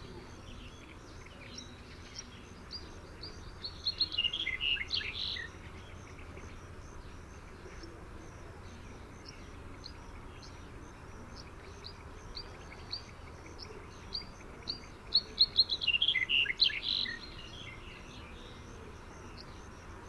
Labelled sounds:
Black-headed Bunting (Emberiza melanocephala)
- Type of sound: song